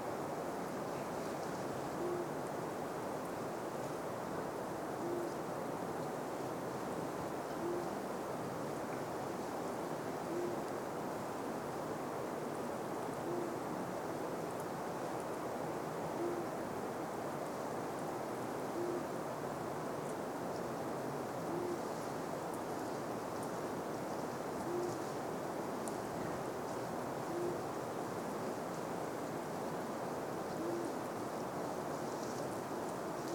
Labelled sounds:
Long-eared Owl (Asio otus)
- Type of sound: song